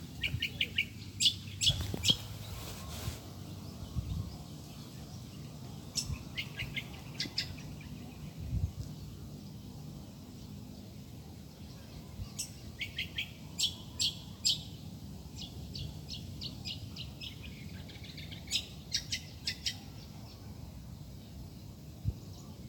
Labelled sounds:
Brown Honeyeater (Lichmera indistincta)
- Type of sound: song
- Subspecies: indistincta
- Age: adult
- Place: Muirhead, City of Darwin, Northern Territory, Australia
- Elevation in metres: 20
- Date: 2022-04-01 07:51
- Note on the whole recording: the repeated two-note phrase (0:30-0:31) is common throughout day, sometimes on its own, does not occur in dawn song; perhaps a contact call